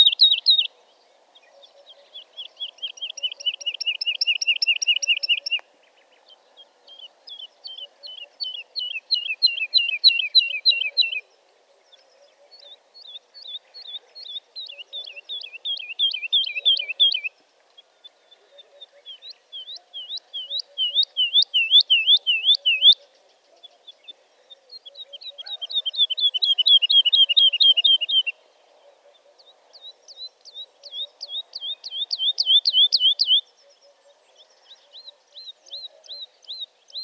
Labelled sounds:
Woodlark (Lullula arborea)
- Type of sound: song